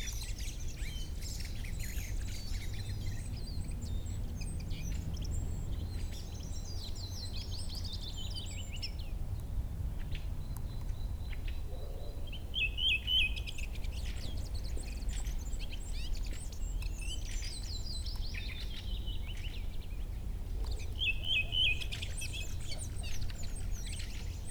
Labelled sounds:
Redwing (Turdus iliacus)
- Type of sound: song